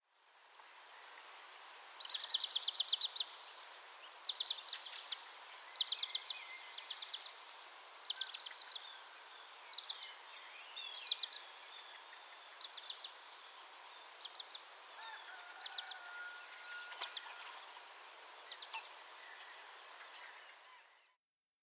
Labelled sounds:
Wood Sandpiper (Tringa glareola)
- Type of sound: flight call
- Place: Robertsfors Ö, Robertsfors Municipality, Västerbottens län, Sweden
- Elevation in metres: 0
- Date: 2020-07-22 02:30